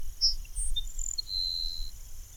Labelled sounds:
Grassland Sparrow (Ammodramus humeralis)
- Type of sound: song
- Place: Parque Nacional Serra da Canastra, São Roque de Minas, MG, Brazil
- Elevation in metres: 1100
- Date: 2017-01-01 05:00
- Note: Recorder: Songmeter SM2+ / Microphone: SMX-II / Amplified by factor 3.0 with Raven Pro 1.6 software. Data used in the recorder's undergraduate thesis. Universidade Federal do Rio Grande do Norte, Brazil. Part of the sound collection of the Laboratory of Bioacoustics (LaB), UFRN, Brazil